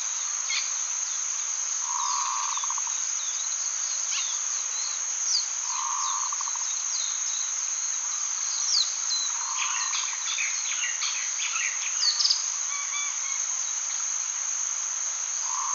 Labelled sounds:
Zebra Dove (Geopelia striata)